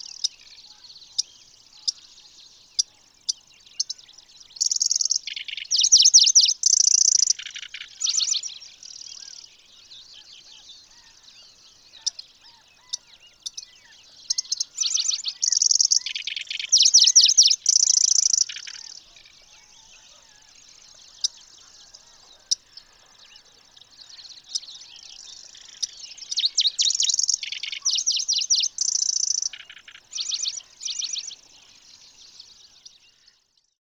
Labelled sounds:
Pallas's Grasshopper Warbler (Helopsaltes certhiola)
- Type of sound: song